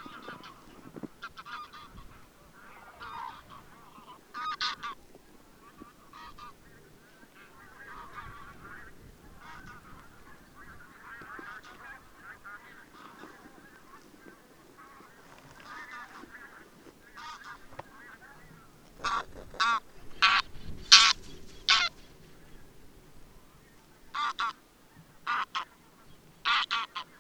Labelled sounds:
Taiga Bean Goose (Anser fabalis)
- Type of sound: call